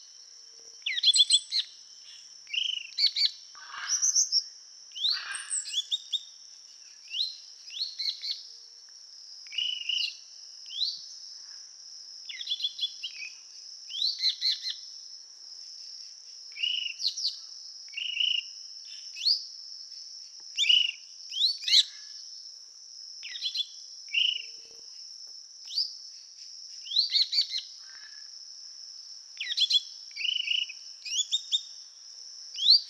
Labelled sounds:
Thick-billed Euphonia (Euphonia laniirostris)
- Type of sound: call, song
- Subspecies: laniirostris
- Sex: female, male
- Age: adult
- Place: Barba Azul Nature Reserve, Beni, Bolivia
- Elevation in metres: 150
- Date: 2021-11-12 10:50
- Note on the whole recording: three birds under 1 m inside dense palm forest island, two males in a vicious fight after a vocal standoff, including rolling around on the ground, the female watching from perches low inside the forest; with two males singing and euphonia mimicry, is the sound like Short-crested Flycatcher mimicry or a real bird (which is routine in the area, but not usually low inside a palm forest--it may be Euphonia); after several minutes, only one bird seems to be singing (the victor? I did not annotate this well), and I noted that toward the end the bird doing the jit-jit-jist vocalizing was the female